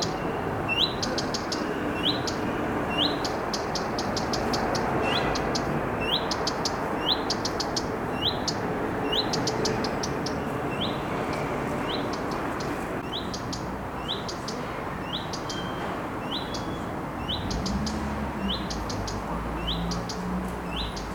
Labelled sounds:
Common Redstart (Phoenicurus phoenicurus)
- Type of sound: alarm call